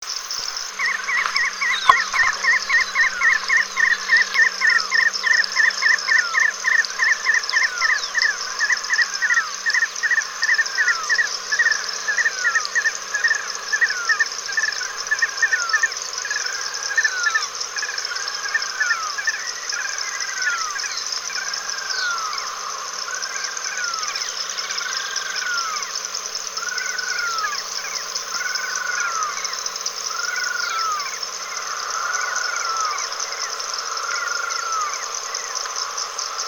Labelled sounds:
Ash-throated Crake (Mustelirallus albicollis)
- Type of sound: song
- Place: Montanha, Espírito Santo, Brazil
- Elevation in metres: 190
- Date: 2018-03-04 16:00
- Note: FCF2404 - Fonoteca Casa da Floresta